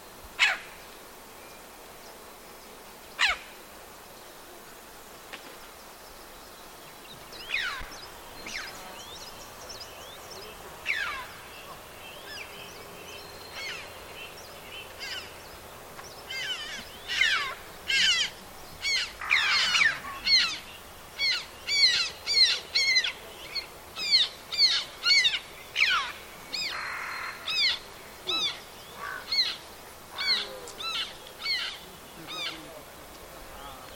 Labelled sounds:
Red-billed Chough (Pyrrhocorax pyrrhocorax)